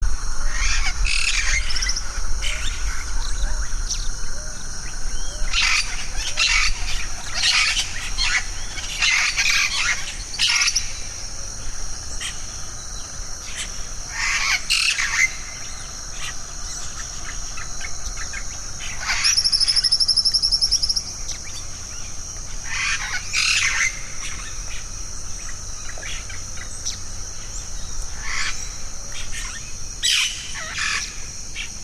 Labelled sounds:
Short-tailed Parrot (Graydidascalus brachyurus)
- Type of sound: flight call
- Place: Rio Caucayà, Puerto Leguízamo, Putumayo, Colombia
- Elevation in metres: 190
- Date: 2016-02-01 06:30
- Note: Flight calls from a pair